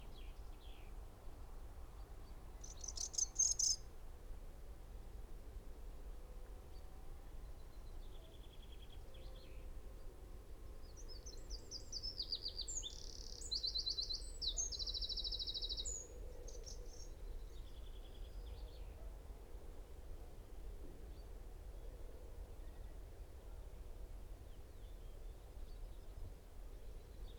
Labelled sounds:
Eurasian Wren (Troglodytes troglodytes)
- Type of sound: call
- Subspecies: troglodytes
- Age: adult
- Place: Ryedale District, (near Helperthorpe), North Yorkshire, England, United Kingdom
- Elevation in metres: 90
- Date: 2021-04-19 08:15